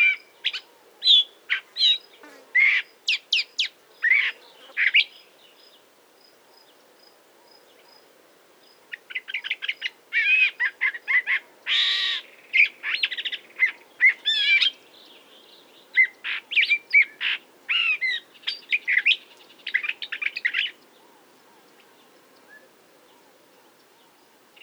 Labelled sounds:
Crissal Thrasher (Toxostoma crissale)
- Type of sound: song